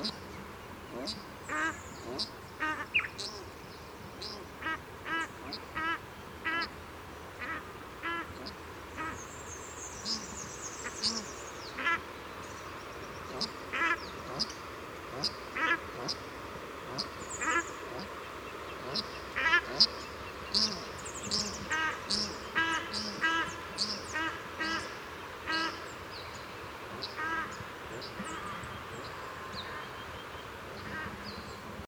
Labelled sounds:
Australian Shelduck (Tadorna tadornoides)
- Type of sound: flight call